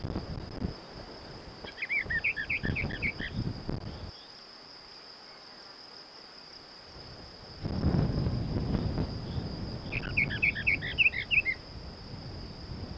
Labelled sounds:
Western Orphean Warbler (Curruca hortensis)
- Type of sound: song